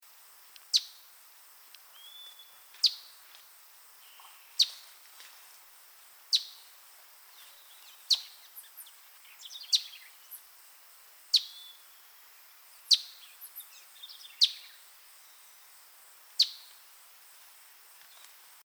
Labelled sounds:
Ruby-crowned Tanager (Tachyphonus coronatus)
- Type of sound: song
- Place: Santa Maria Madalena, Rio de Janeiro, Brazil
- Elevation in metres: 400
- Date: 2019-04-19 11:07